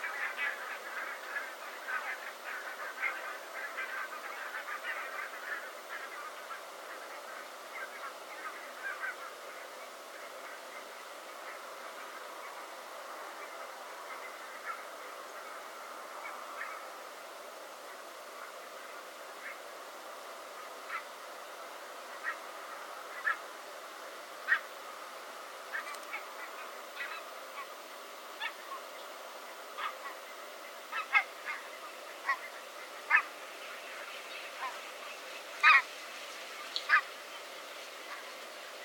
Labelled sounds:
Barnacle Goose (Branta leucopsis)